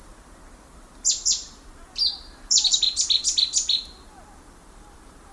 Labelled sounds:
Cetti's Warbler (Cettia cetti)
- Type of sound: song
- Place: Estuário do Âncora, Caminha, Viana do Castelo, Portugal
- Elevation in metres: 0
- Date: 2022-09-03 10:41